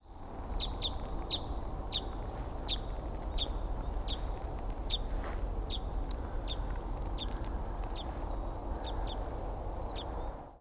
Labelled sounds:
Red Crossbill (Loxia curvirostra)
- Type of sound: flight call
- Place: Rambo mosse, Mölndal, Västra Götalands län, Sweden
- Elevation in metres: 100
- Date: 2016-03-20 06:55
- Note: Type X flight calls from a single bird flying over in mixed forest